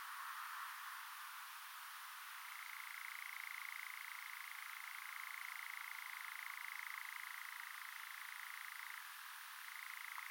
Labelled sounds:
European Nightjar (Caprimulgus europaeus)
- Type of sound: song